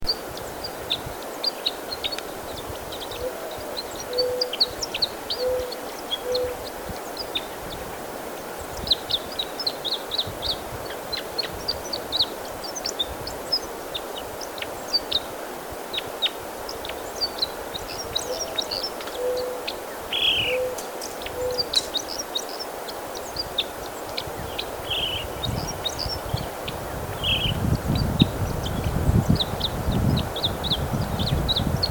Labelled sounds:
Red Crossbill (Loxia curvirostra)
- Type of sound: call
- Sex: male
- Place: Aspen Creek/Rd. 9402D, Prescott NF, Prescott, Yavapai, Arizona, United States
- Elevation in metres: 2000
- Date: 2017-03-04 09:00
- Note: Perched in a Ponderosa full of cones